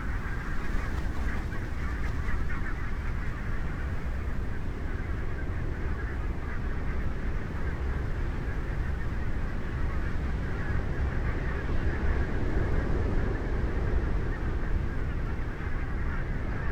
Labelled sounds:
Barnacle Goose (Branta leucopsis)